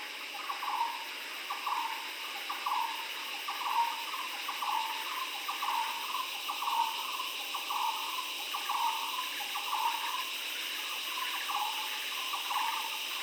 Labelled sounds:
Black-browed Barbet (Psilopogon oorti)
- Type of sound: song